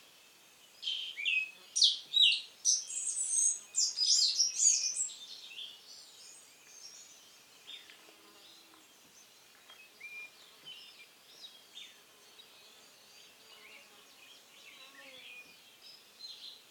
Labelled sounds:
Andean Slaty Thrush (Turdus nigriceps)
- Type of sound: call